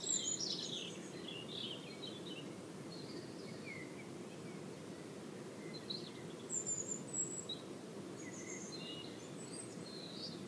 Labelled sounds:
European Robin (Erithacus rubecula)